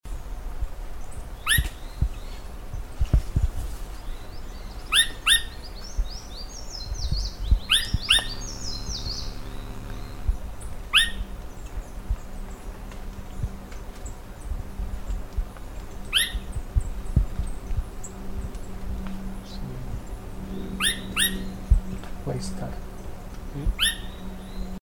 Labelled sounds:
Blackish Tapaculo (Scytalopus latrans)
- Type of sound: song
- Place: Reserva Natural Mesenia - Paramillo, Colombia
- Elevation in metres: 2100
- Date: 2012-02-13 07:32